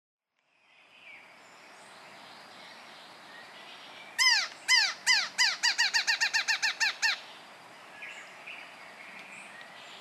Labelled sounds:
Grey-hooded Flycatcher (Mionectes rufiventris)
- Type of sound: song
- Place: RPPN Fazenda Renópolis, Santo Antônio do Pinhal, São Paulo, Brazil
- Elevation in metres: 1400
- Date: 2017-01-02 06:30